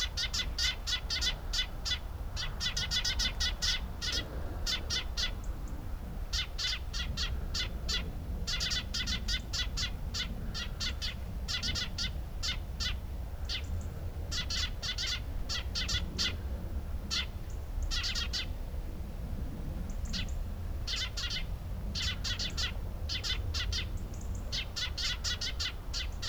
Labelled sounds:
Eurasian Tree Sparrow (Passer montanus)
- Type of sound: call